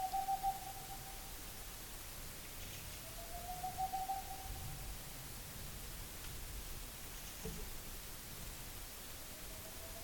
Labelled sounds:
Boreal Owl (Aegolius funereus)
- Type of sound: song